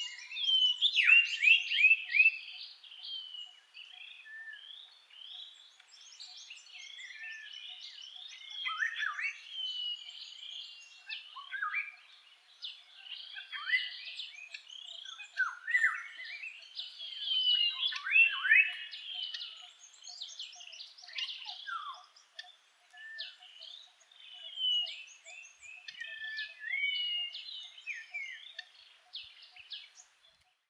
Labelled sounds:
Common Iora (Aegithina tiphia)